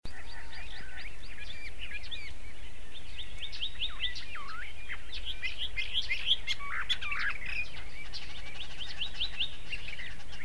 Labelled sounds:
Grey Thrasher (Toxostoma cinereum)
- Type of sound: song
- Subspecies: cinereum
- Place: Punta Arena, Baja Sur, Mexico
- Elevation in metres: 10
- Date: 2007-03-21 05:50